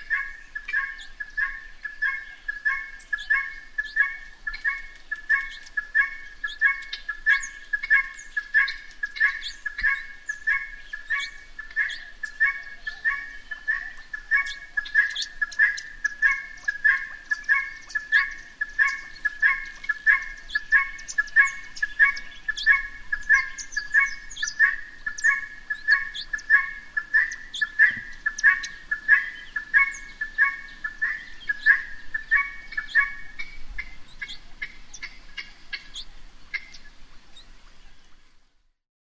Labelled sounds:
Helmeted Guineafowl (Numida meleagris)
- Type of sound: song